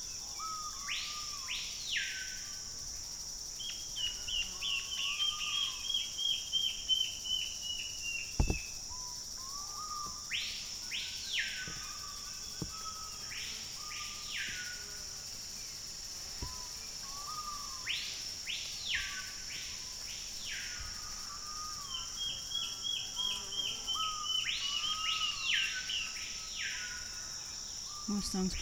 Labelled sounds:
Black-faced Antbird (Myrmoborus myotherinus)
- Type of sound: ? song